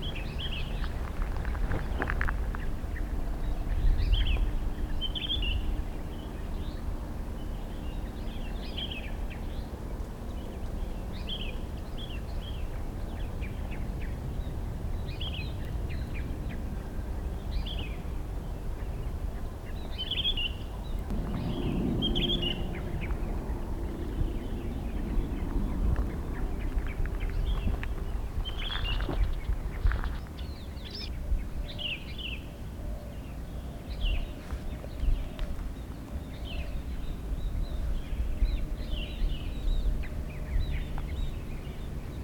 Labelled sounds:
Sooty-headed Bulbul (Pycnonotus aurigaster)
- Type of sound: call